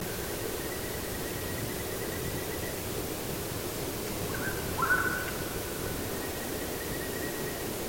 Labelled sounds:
Northern Pygmy Owl (Glaucidium californicum)
- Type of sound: call
- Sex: female
- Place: Winston Springs, San Gabriel Mountains, Los Angeles County, California, United States
- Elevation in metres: 2000
- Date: 2015-04-30 19:42
- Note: Chittering calls by a female northern pygmy owl. Not noticed at the time I made the recording; only noticed days later. The chiitering calls are rapid, soft, and not easy to hear. They occur both before and after the two mountain quail "quarks." Equipment: Olympus LS-10, Sennheiser ME62 microphone, and a Telinga 22 inch dish. Modifications to the file: cropped and amplified by 10 dB